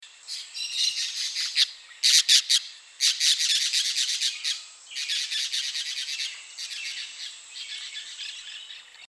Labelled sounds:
Cobalt-winged Parakeet (Brotogeris cyanoptera)
- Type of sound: flight call
- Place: Amazonia Lodge, Manu, Madre de Dios, Peru
- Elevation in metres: 480
- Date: 2016-12-27